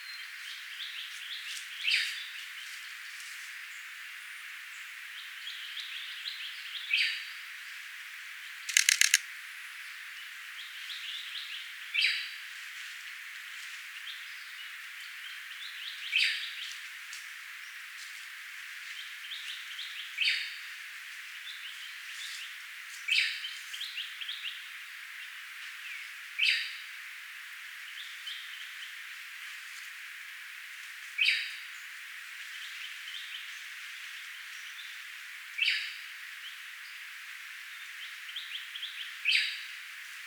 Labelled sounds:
Common Square-tailed Drongo (Dicrurus ludwigii)
- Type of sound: call